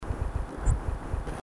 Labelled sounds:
Brewer's Sparrow (Spizella breweri)
- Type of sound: flight call
- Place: Griffith Park (near Los Angeles), Los Angeles County, California, United States
- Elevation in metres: 300
- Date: 2022-10-01 16:30